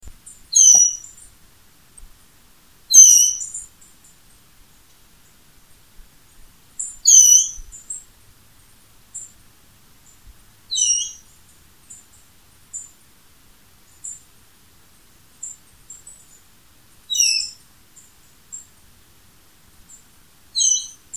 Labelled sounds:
Spot-crowned Woodcreeper (Lepidocolaptes affinis)
- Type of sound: call
- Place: Marcala, Departamento de La Paz, Honduras
- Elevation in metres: 1700
- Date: 2018-02-10 14:27